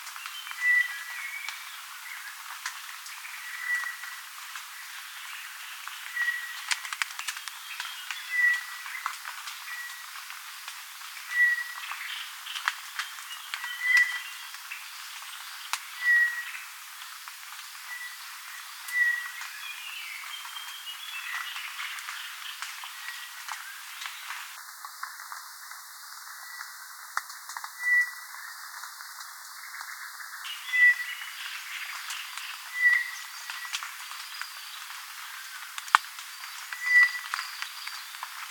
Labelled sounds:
Dark Batis (Batis crypta)
- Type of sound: call
- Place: Dibililo camp, Mafwemiro forest, Mpwapwa, Dodoma Region, Tanzania
- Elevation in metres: 1972
- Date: 2019-06-03 06:47